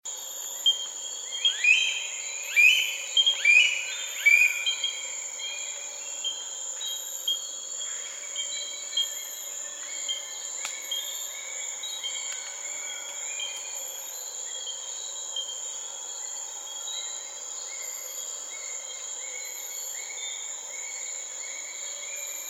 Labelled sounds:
Brigida's Woodcreeper (Hylexetastes brigidai)
- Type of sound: Song
- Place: Caxiuanã Scientific Station, Brazil
- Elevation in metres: 12
- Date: 2005-11-08 5:52